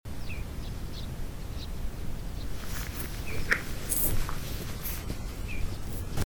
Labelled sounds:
Eurasian Dotterel (Charadrius morinellus)
- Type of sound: flight call
- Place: Busör, Halland County, Sweden
- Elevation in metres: 50
- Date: 2018-08-29 08:00
- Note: A group of 12 individuals emerged from West (over the sea) migrating east towards a vast field landscape